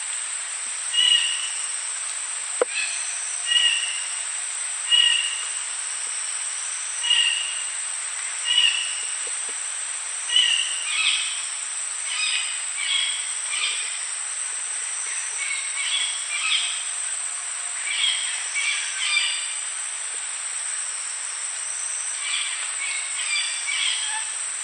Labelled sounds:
Sapphire-rumped Parrotlet (Touit purpuratus)
- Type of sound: call